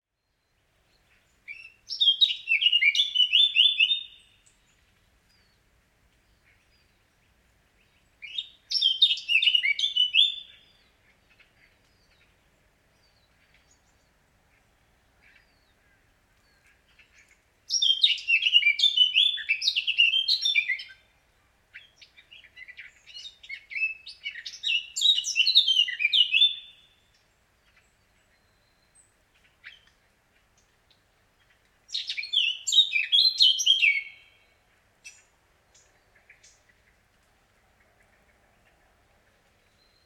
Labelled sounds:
Eurasian Blackcap (Sylvia atricapilla)
- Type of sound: song
- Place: Östhammar, Östhammar Municipality, Uppsala län, Sweden
- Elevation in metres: 10
- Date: 2023-07-27 06:00